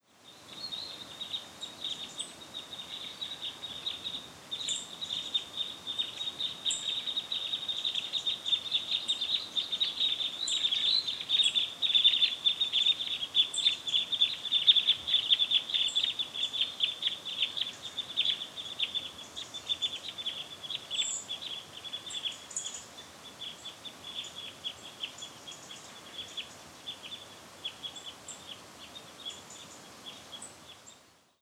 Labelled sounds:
Parrot Crossbill (Loxia pytyopsittacus)
- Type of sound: flight call
- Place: Sönnerstgrundet, Umeå, Västerbottens län, Sweden
- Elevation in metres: 0
- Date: 2022-09-04 07:00